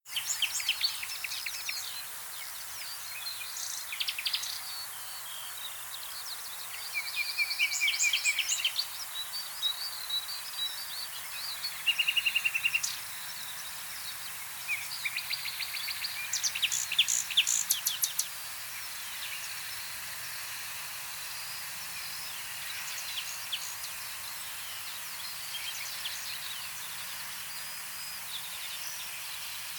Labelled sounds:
Common Nightingale (Luscinia megarhynchos)
- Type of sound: song
- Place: Kleine Lagune, (near Dossenheim), Karlsruhe, Baden-Württemberg, Germany
- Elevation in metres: 100
- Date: 2022-05-02 12:23